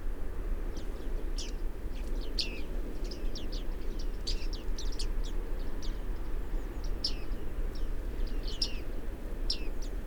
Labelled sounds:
Bearded Reedling (Panurus biarmicus)
- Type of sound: call